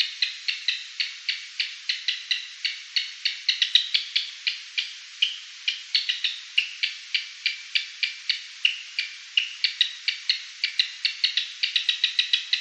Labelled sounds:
Black-backed Woodpecker (Picoides arcticus)